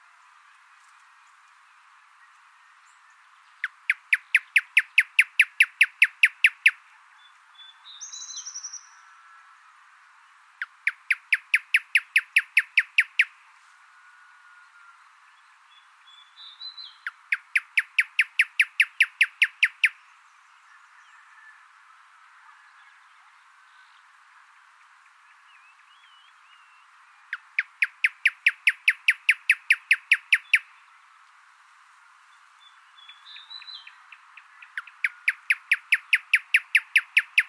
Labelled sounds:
Elegant Crescentchest (Melanopareia elegans)
- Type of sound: song